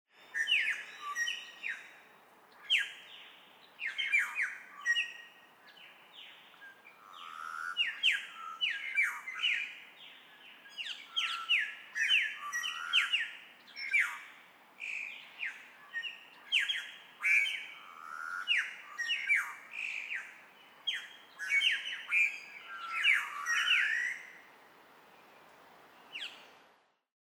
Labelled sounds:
Australasian Figbird (Sphecotheres vieilloti)
- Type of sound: song
- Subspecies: vieilloti
- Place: Rushcutters Bay Park, New Beach Rd (near Darling Point), Woollahra Municipal Council, New South Wales, Australia
- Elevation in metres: 10
- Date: 2020-12-26 06:00